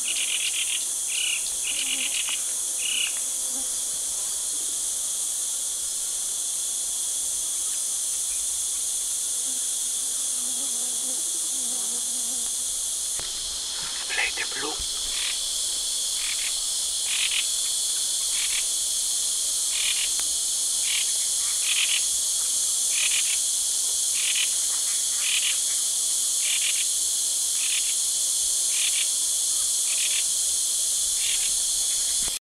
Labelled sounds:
White-headed Vanga (Artamella viridis)
- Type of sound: song